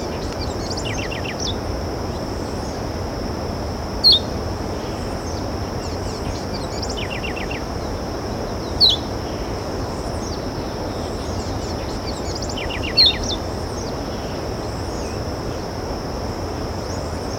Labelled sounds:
Variable Seedeater (Sporophila corvina)